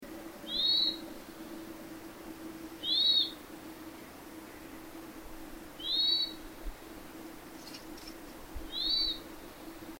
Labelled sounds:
Hermit Thrush (Catharus guttatus)
- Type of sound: song
- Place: Gallatin Gateway, Gallatin County, Montana, United States
- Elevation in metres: 1900
- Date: 2016-06-02
- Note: Unknown bird call, uploaded sound